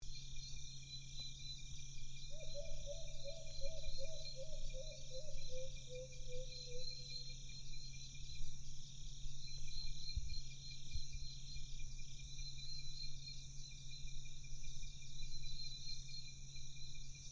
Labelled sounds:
Black-throated Coucal (Centropus leucogaster)
- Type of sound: song
- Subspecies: efulenensis
- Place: American University of Central Africa (AUCA), Equatorial Guinea
- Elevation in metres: 650
- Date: 2016-01-05 05:30